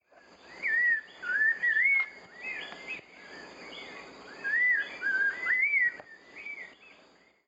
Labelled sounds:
Abbott's Babbler (Malacocincla abbotti)
- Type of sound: song
- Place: KSNP; Kuala Selangor, Selangor, Malaysia
- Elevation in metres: 10
- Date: 2020-09-16 11:00
- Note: Recorded with Zoom H2N